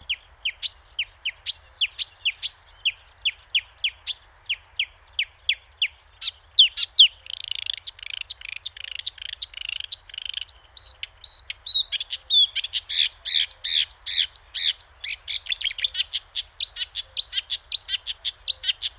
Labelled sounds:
Marsh Warbler (Acrocephalus palustris)
- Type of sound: song